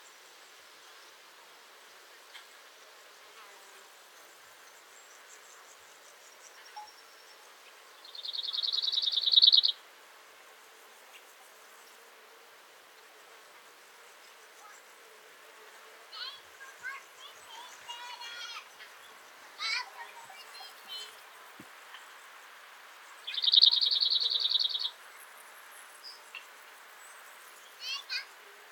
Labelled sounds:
Cirl Bunting (Emberiza cirlus)
- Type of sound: song